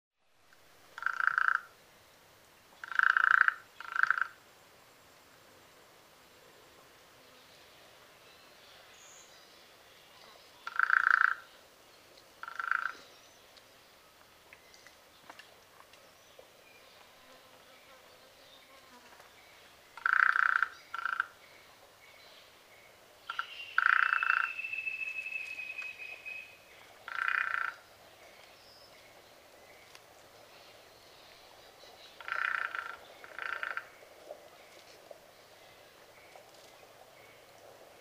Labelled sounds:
Chestnut Piculet (Picumnus cinnamomeus)